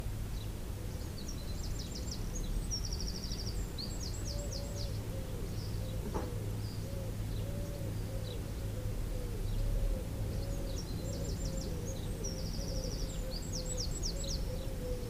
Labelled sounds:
Eurasian Wren (Troglodytes troglodytes)
- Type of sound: call
- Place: Roosendaal, Roosendaal, Noord-Brabant, Netherlands
- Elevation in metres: 10
- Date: 2021-07-18 08:19